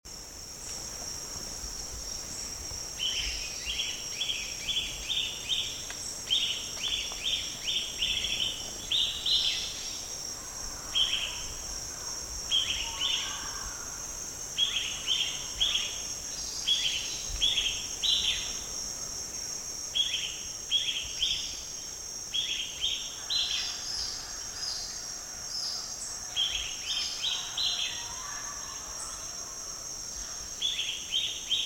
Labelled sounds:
Yellow-throated Flycatcher (Conopias parvus)
- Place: PNN Chiribiquete, cunaré- Amú, Colombia
- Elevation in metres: 350
- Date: 2001-01-02